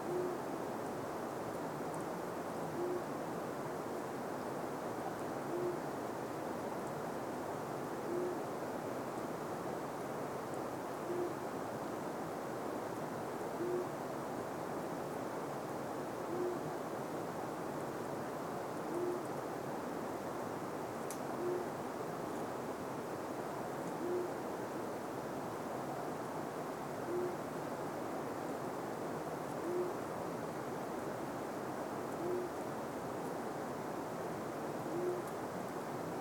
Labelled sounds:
Long-eared Owl (Asio otus)
- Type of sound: song